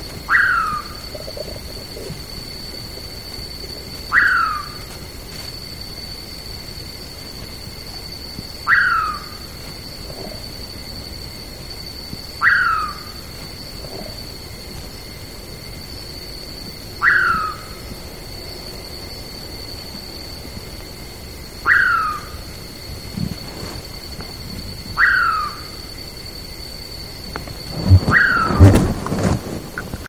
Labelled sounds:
Ocellated Poorwill (Nyctiphrynus ocellatus)
- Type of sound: call